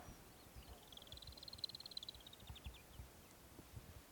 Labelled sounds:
Alpine Swift (Tachymarptis melba)
- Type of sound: flight call
- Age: adult
- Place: Arrondissement de Grenoble (near Château-Bernard), Isere, Auvergne-Rhône-Alpes, France
- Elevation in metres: 1900
- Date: 2023-06-15 07:14